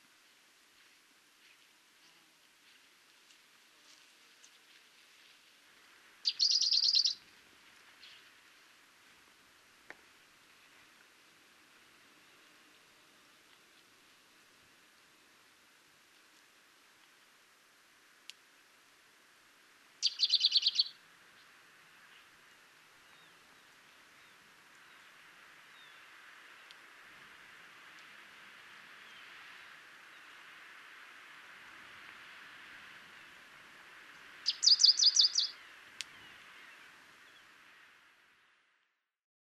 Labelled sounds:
Tickell's Leaf Warbler (Phylloscopus affinis)
- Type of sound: song